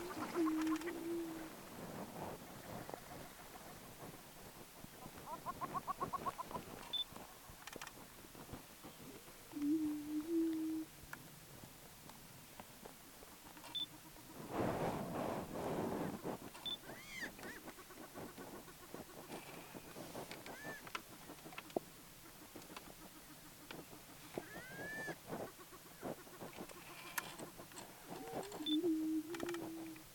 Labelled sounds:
Greater Prairie Chicken (Tympanuchus cupido)
- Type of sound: Lek
- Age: adult
- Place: Wray, Yuma County, Colorado, United States
- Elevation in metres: 1100
- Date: 2023-04-06 18:30
- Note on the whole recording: Recorded with my ZOOM H5 Handy Recorder and High Pass Filter applied with Audacity About 18 bird at a lek site